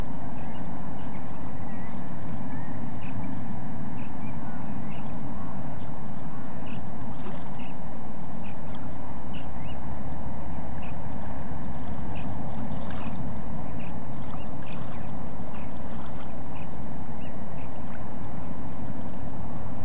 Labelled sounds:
Pectoral Sandpiper (Calidris melanotos)
- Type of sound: flight call
- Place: Ballyvoge, Cork, County Cork, Ireland
- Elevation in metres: 50
- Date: 2021-10-04 08:00